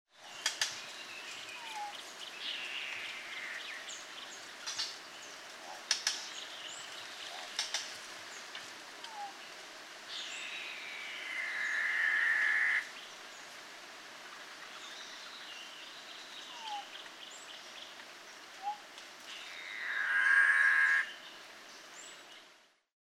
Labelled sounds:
Black-fronted Bushshrike (Chlorophoneus nigrifrons)
- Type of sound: call
- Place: Kabompo gorge, North-Western province, Zambia
- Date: 2019-09-17 08:30
- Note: Bill clacking and call